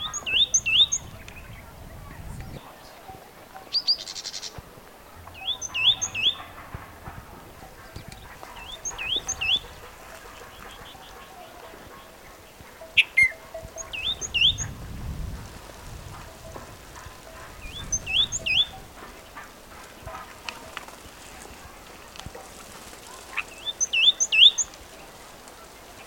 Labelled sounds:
White-naped Tit (Machlolophus nuchalis)